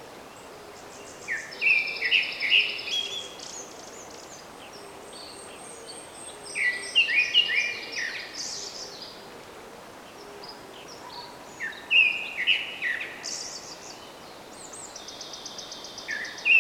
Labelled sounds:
Grey-backed Thrush (Turdus hortulorum)
- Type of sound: song